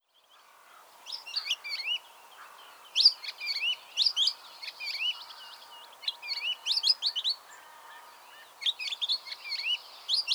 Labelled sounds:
Woodlark (Lullula arborea)
- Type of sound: call, duet
- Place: León (near Chozas de Abajo), León, Castile and León, Spain
- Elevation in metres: 850
- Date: 2024-02-15 9:49
- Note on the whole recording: I've seen two birds in pursuit flight before. One of them lands on a Q. pyrenaica and suddenly a second one comes along and the two come face to face and vocalise their "ti-ti-tui-ti" calls. I could only see that the one here was constantly moving its tail from side to side. There was a third bird further away, which came closer and suddenly all three were flying together. Would the two that were together be male and female or two males?